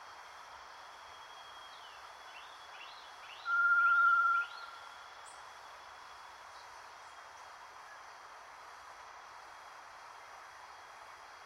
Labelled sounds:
Solitary Tinamou (Tinamus solitarius)
- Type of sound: song